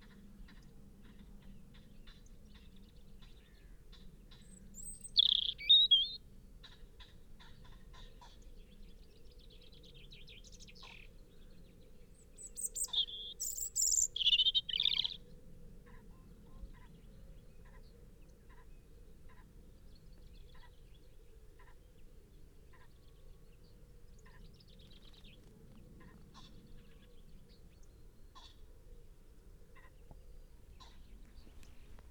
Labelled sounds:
European Robin (Erithacus rubecula)
- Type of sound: song